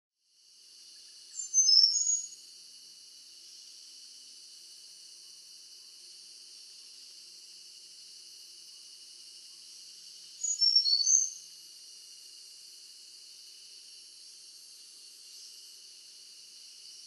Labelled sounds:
Rufous-chested Flycatcher (Ficedula dumetoria)
- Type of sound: song
- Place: Swamp loop. Taman Negara, Pahang, Malaysia
- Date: 2014-06-05 08:30